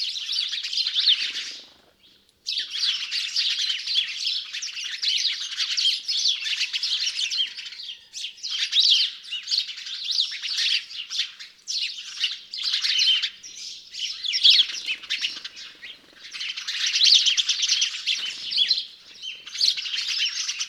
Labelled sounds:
House Sparrow (Passer domesticus)
- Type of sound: call